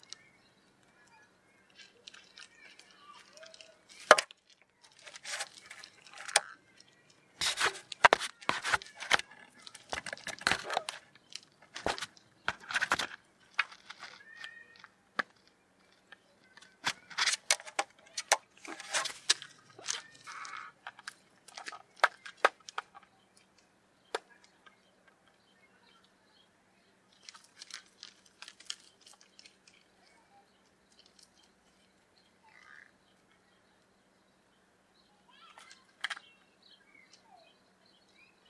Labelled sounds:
Hooded Crow (Corvus cornix)
- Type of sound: subsong